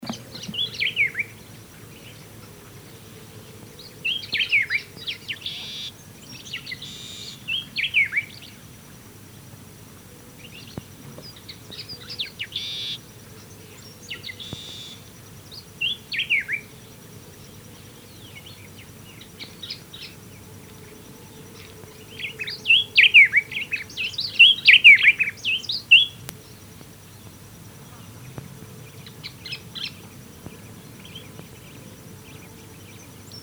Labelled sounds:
Superciliated Wren (Cantorchilus superciliaris)
- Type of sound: song
- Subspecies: superciliaris
- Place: Guayas: 3 km E Pacoa Beach, Ecuador
- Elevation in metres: 10
- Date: 2002-03-09 06:50